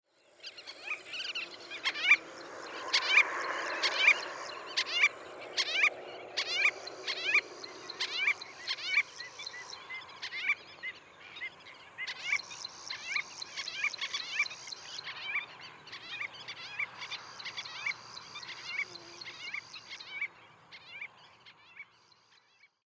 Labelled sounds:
White-tailed Lapwing (Vanellus leucurus)
- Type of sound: call
- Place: Horolazim wetland, Khuzestan Province, Iran
- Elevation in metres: 0
- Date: 2017-04-14 10:09